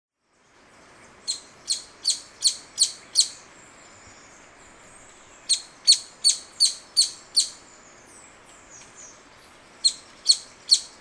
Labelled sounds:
Streak-capped Treehunter (Thripadectes virgaticeps)
- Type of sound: song
- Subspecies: virgaticeps
- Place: Tandayapa Valley, Pichincha, Ecuador
- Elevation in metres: 1800
- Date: 2012-01-15 8:15